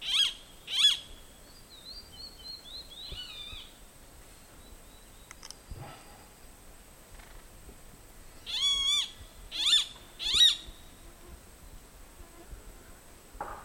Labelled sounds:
Roadside Hawk (Rupornis magnirostris)
- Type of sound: call